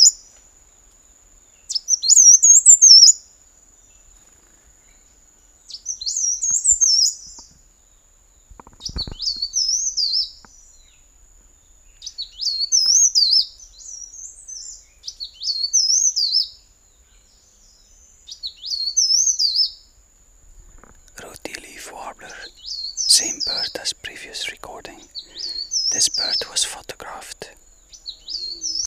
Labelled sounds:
Rote Leaf Warbler (Phylloscopus rotiensis)
- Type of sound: song